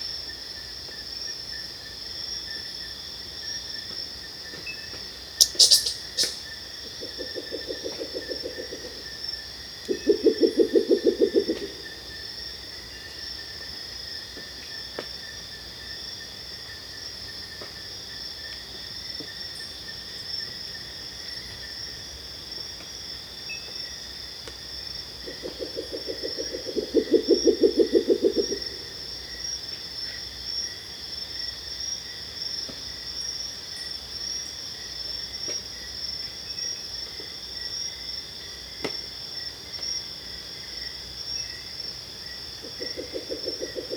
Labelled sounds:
Spectacled Owl (Pulsatrix perspicillata)